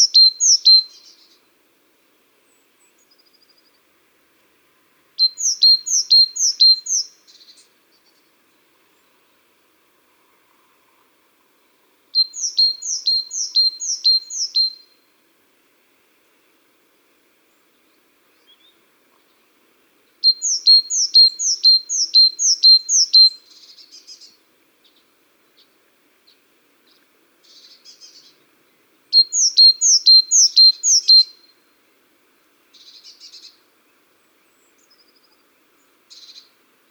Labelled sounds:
Great Tit (Parus major)
- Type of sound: song